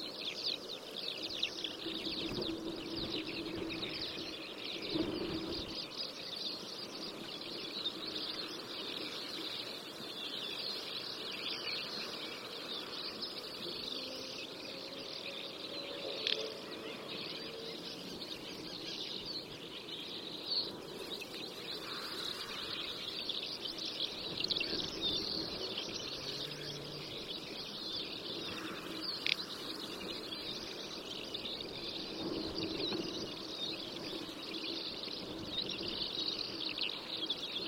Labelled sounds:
Little Bustard (Tetrax tetrax)
- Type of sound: call